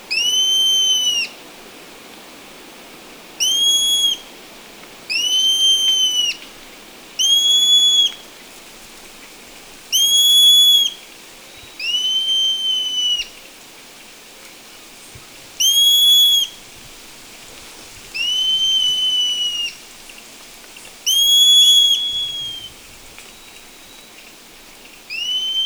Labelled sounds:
Rusty-margined Flycatcher (Myiozetetes cayanensis)
- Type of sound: canto